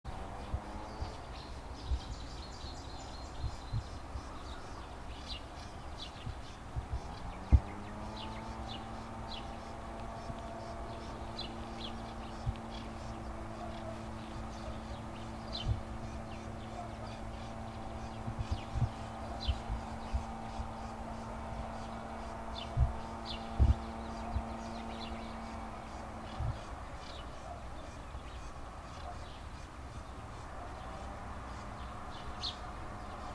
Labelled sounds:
House Sparrow (Passer domesticus)
- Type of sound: call
- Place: parque del dragón, alcalá de guadaíra, sevilla, andalucía, Spain
- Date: 2014-08-25
- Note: Fluvial park with eucaliptus Spp, Pinus Spp, Populus Spp, Celtis Australis and another trees. There is a river too with aquatic vegetation. Un parque fluvial con senderos y especies de árboles variados como almeces, eucaliptos, pinos, y otras especies. En el río también hay vegetación riparia